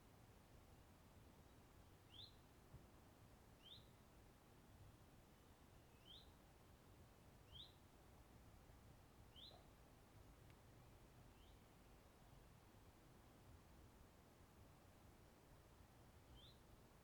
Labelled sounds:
Common Chiffchaff (Phylloscopus collybita)